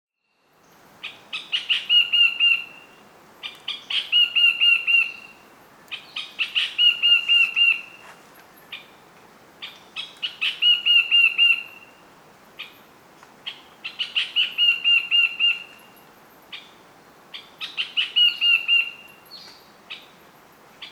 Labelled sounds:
Drongo Fantail (Chaetorhynchus papuensis)
- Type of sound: call
- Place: Bilbilokabip, Ok Tedi headwaters, Western Province, Papua New Guinea
- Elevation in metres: 1775
- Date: 2013-02-18 08:45
- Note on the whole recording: Strong response to playback